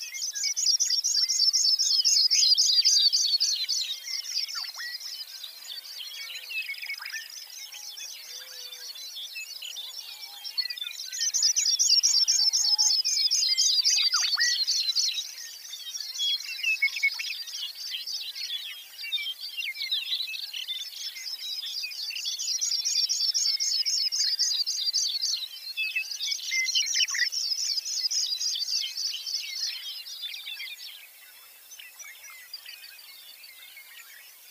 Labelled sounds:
Sprague's Pipit (Anthus spragueii)
- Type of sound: flight song